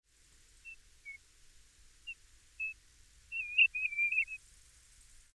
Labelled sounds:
European Golden Plover (Pluvialis apricaria)
- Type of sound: flight call, song
- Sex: male
- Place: Gmina Ełk (near Ełk), ełcki, warmińsko-mazurskie, Poland
- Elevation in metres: 130
- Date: 2015-08-25 13:00
- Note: Usual song/call on migration - bird starting to singing on about 200 m high approaching resting place on the field. Relative distance ~ 100m